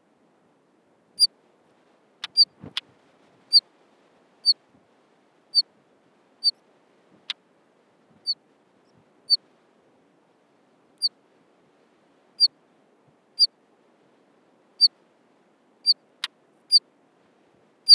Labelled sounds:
Northern Wheatear (Oenanthe oenanthe)
- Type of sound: call